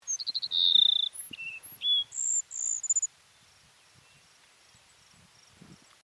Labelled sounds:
Cassin's Sparrow (Peucaea cassinii)
- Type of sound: flight song, song
- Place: Santa Margarita Ranch, Pima County, Arizona, United States
- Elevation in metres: 1100
- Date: 2019-07-31 11:30
- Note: About 20m away grassland with scattered mesquite shrubs